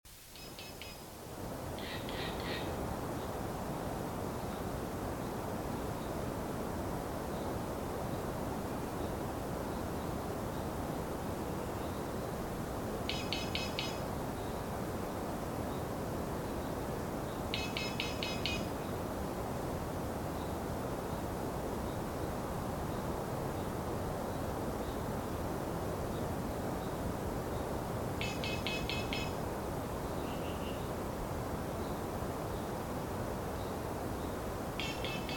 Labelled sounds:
Inca Jay (Cyanocorax yncas)
- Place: Vereda Carrizal, Sisavita, Colombia
- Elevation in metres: 2150
- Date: 2002-03-31